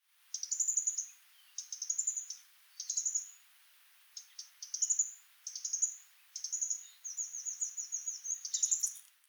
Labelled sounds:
Fire-breasted Flowerpecker (Dicaeum ignipectus)
- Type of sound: song
- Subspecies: ignipectus
- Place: Phou Sam Soum, Xiangkhouang, Laos
- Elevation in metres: 2400
- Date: 2021-01-18 14:30